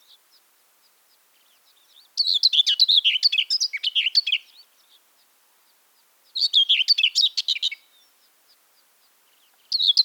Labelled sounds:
Common Whitethroat (Curruca communis)
- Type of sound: song